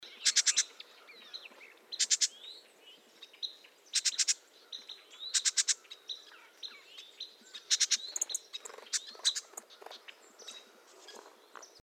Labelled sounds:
Dark-eyed Junco (Junco hyemalis)
- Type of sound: call
- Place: Oxford, Lafayette County, Mississippi, United States
- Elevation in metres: 90
- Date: 2015-10-30 07:30
- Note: Flushed from tall grass as I approached along gravel road and perched in lower branches of 4m tall pine tree on the fence line where it chattered and then flew across my path into the grass. FFT filter in Adobe Audition, Blackman window, 2048 pts, 400Hz-14kHz bandpass. State waterfowl refuge along the margins of USACE flood control reservoir. Strip along the lake margins ~1km wide of moist soil grassland with mix of forbs, native warm season grasses (Andropogon, Schyzachyrium, Eragrostis, Aristida, etc.), and some sparse woody vegetation (Cephalanthus, Quercus saplings, etc.) bounded by oak hickory forest and, in places, pine plantation. Three or four shallow waterfowl impoundments partially flooded in the winter